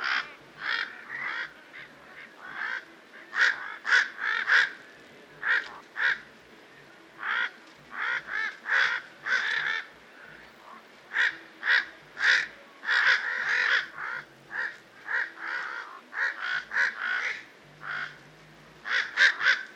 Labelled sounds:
Chihuahuan Raven (Corvus cryptoleucus)
- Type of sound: call